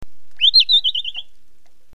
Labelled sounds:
Mishmi Wren-Babbler (Spelaeornis badeigularis)
- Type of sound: song
- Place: Mayodia Pass, Arunachal Pradesh, India
- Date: 2006-03-16